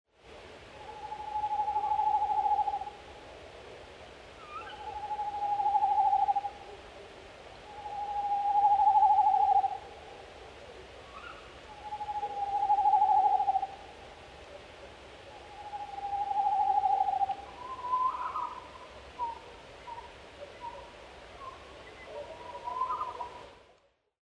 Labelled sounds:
Tawny Owl (Strix aluco)
- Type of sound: call
- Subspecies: aluco
- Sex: male
- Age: adult
- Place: Gmina Kampinos (near Kampinos), warszawski zachodni, mazowieckie, Poland
- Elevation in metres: 90
- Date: 2020-04-14 02:30
- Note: In the background begging for food female